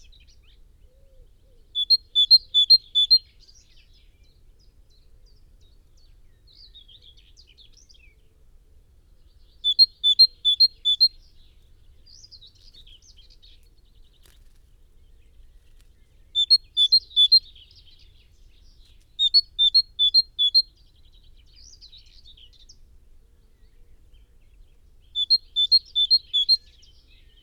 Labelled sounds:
Great Tit (Parus major)
- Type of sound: song